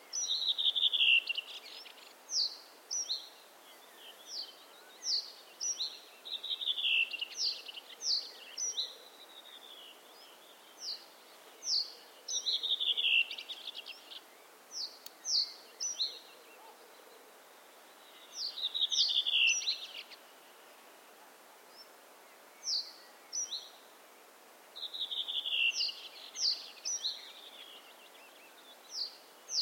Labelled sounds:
Redwing (Turdus iliacus)
- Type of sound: song